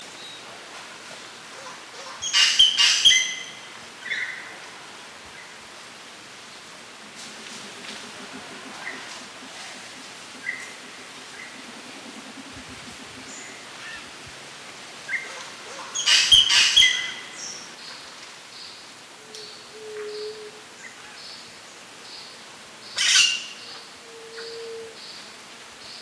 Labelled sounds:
Mexican Cacique (Cassiculus melanicterus)
- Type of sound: call
- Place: Barranca el Choncho, Jalisco, Mexico
- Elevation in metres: 200
- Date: 2002-03-28 17:00
- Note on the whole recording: ID certainty 90%. (Archiv. tape 143 side B track 13 seq. A)